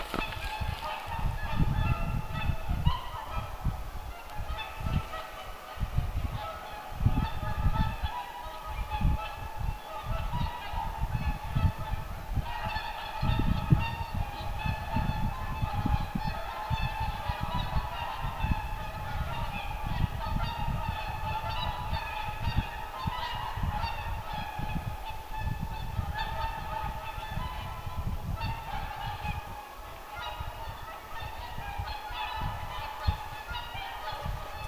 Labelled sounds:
Whooper Swan (Cygnus cygnus)
- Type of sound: alarm call, call
- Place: Gmina Milicz, milicki, Województwo dolnośląskie, Poland
- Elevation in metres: 110
- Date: 2019-12-27 15:18